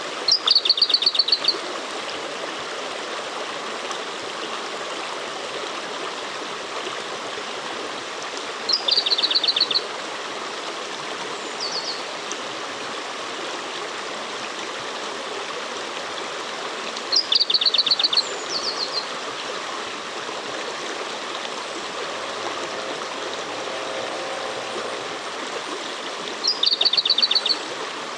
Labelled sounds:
Pink Robin (Petroica rodinogaster)
- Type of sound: song
- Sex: male
- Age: adult
- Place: Lorne, Surf Coast Shire, Victoria, Australia
- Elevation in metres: 340
- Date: 2019-11-29 11:30